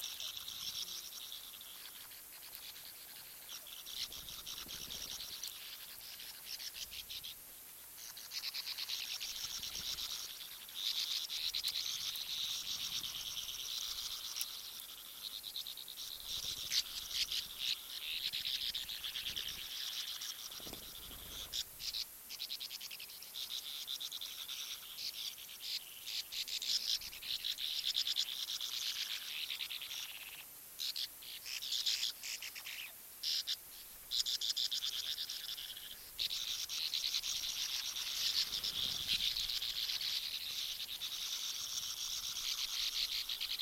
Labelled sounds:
Sand Martin (Riparia riparia)